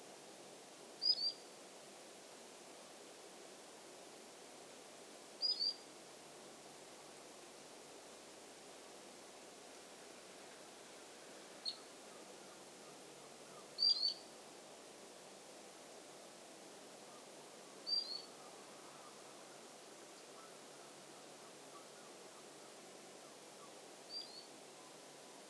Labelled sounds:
Common Sandpiper (Actitis hypoleucos)
- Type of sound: call, nocturnal flight call
- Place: Knott End-on-Sea, Fylde, Lancashire, England, United Kingdom
- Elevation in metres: 0
- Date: 2017-05-06 02:44